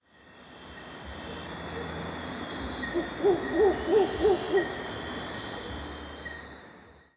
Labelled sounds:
Mottled Owl (Strix virgata)
- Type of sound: song
- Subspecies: borelliana
- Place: Estação Veracruz, Porto Seguro, BA, Brazil
- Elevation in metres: 70
- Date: 2017-08-15 19:00